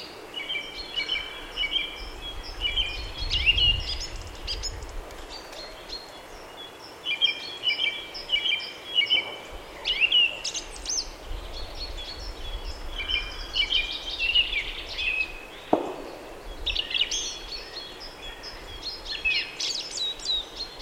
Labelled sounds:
Song Thrush (Turdus philomelos)
- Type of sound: song